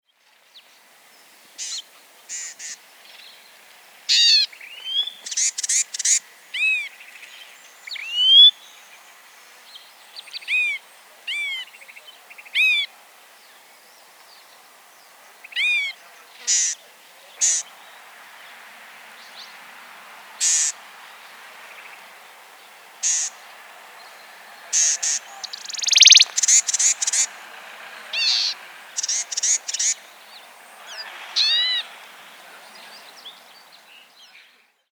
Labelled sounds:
Grey-backed Cisticola (Cisticola subruficapilla)
- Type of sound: alarm call, call, song
- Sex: female, male
- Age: juvenile
- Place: Langebaan Country Estate, Western Cape, South Africa
- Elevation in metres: 10
- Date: 2017-10-02 09:00
- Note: A pair with recently fledged chicks in coastal strandveld habitat. One of the chicks fluttered towards me and landed only a few feet away. The parents voiced their concern with alarm calls and even short song segments. Juvenile calls can also be heard